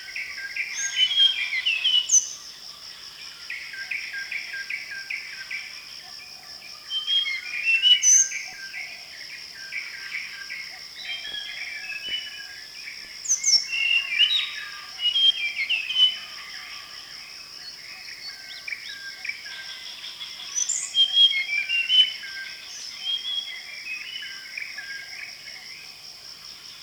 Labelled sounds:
Mangrove Blue Flycatcher (Cyornis rufigastra)
- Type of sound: song